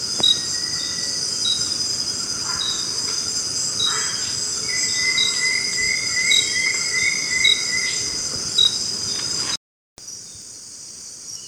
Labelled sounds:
Fulvous Antshrike (Frederickena fulva)
- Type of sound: song